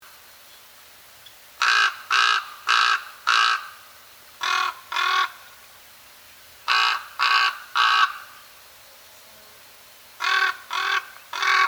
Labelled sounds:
Northern Raven (Corvus corax)
- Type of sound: call
- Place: Corn Creek Field Station, Desert NWR, NV, United States
- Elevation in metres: 900
- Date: 2018-05-22 05:30
- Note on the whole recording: About 40ft away in large cottonwoods near edge of salt-desert